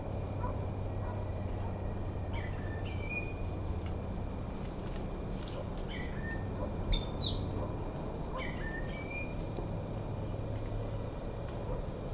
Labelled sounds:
Striolated Manakin (Machaeropterus striolatus)